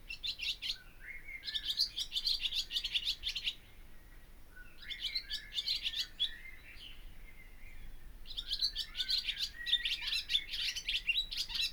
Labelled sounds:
Barn Swallow (Hirundo rustica)
- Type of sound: song